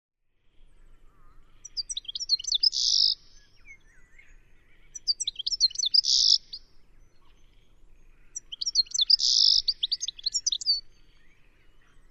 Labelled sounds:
European Goldfinch (Carduelis carduelis)
- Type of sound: song
- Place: Cloudy Bay road, Bruny, Tasmania, Australia
- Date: 2023-11-01 08:00